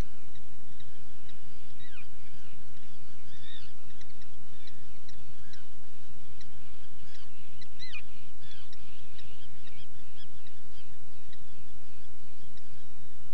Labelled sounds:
Common Tern (Sterna hirundo)
- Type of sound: flight call